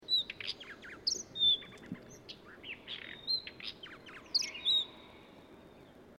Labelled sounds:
Little Rock Thrush (Monticola rufocinereus)
- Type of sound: song
- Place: Tanomah, Tanomah, Aseer Province, Saudi Arabia
- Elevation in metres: 2300
- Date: 2022-08-18 13:30